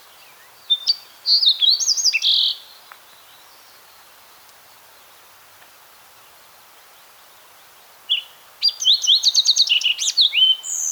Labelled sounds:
Thick-billed Fox Sparrow (Passerella megarhyncha)
- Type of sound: song